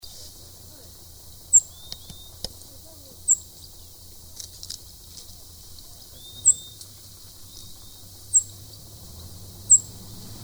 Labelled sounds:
Buff-bridled Inca Finch (Incaspiza laeta)
- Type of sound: song
- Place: Celendín, Cajamarca, Peru
- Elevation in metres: 1300
- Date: 2016-10-26 12:30